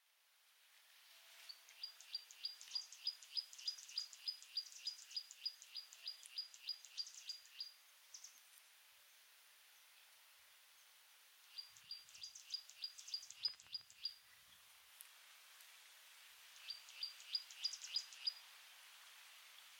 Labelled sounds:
Tawny-flanked Prinia (Prinia subflava)
- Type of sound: song
- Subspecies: subflava
- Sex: female, male
- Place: Parc national de Bamako, Mali
- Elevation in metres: 360
- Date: 2015-04-11 10:30